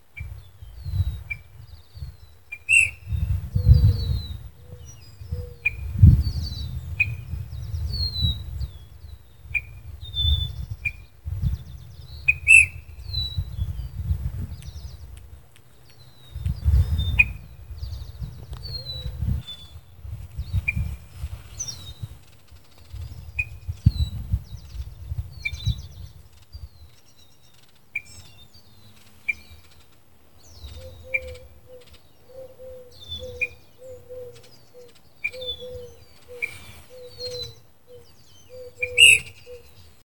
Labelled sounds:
Ash-throated Flycatcher (Myiarchus cinerascens)
- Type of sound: call